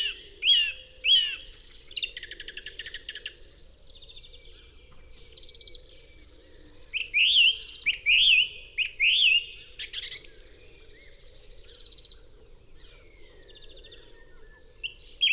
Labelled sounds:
Song Thrush (Turdus philomelos)